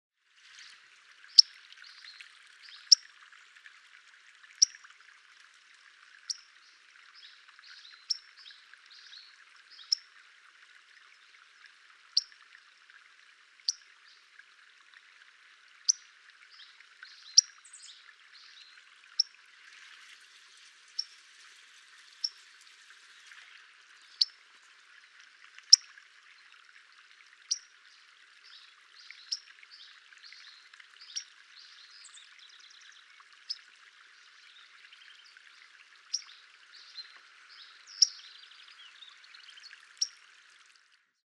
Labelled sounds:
Grey-flanked Cinclodes (Cinclodes oustaleti)
- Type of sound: Call
- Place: Farellones road, Región Metropolitana, Chile
- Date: 2018-12-09 19:00